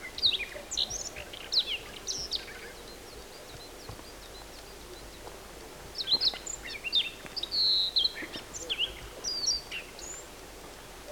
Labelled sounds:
Siberian Rubythroat (Calliope calliope)
- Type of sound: song